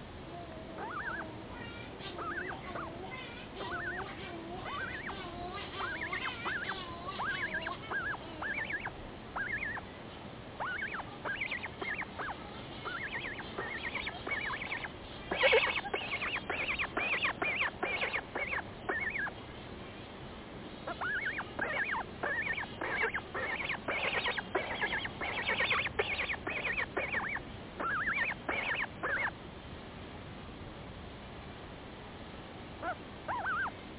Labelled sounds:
Cory's Shearwater (Calonectris borealis)
- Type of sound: begging call